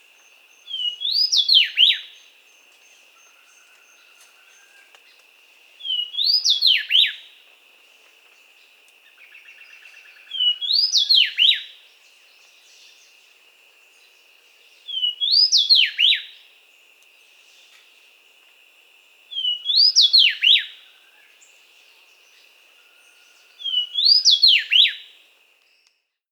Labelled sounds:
Speckle-breasted Wren (Pheugopedius sclateri)
- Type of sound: song
- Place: Nilo, Cundinamarca, Colombia
- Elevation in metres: 650
- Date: 2020-05-25 09:00